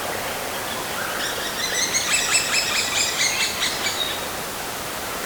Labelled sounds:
Olive Woodpecker (Dendropicos griseocephalus)
- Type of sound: call
- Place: Suni camp, Chita Forest, southern Udzungwa Scarp, Tanzania
- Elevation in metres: 1502
- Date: 2019-07-11 18:25